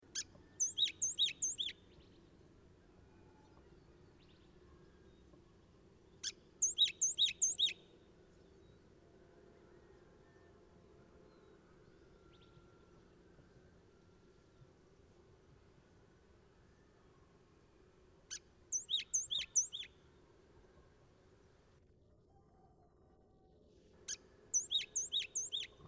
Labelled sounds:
Canyon Towhee (Melozone fusca)
- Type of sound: song
- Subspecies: fusca
- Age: adult
- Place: Volcán El Pino, Mexico
- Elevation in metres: 2700
- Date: 2021-10-02 07:00